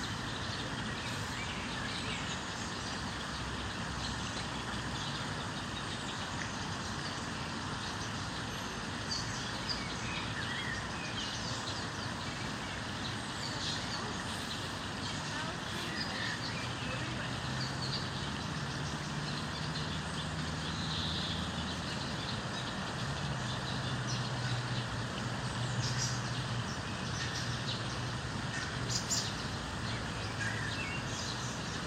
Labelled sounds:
Eurasian Reed Warbler (Acrocephalus scirpaceus)
- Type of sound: song